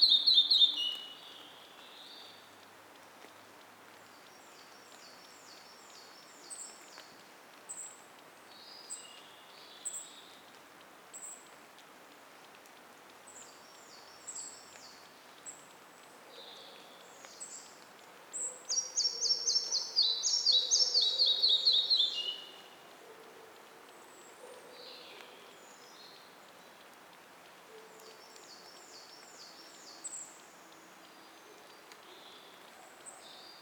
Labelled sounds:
Red-breasted Flycatcher (Ficedula parva)
- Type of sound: song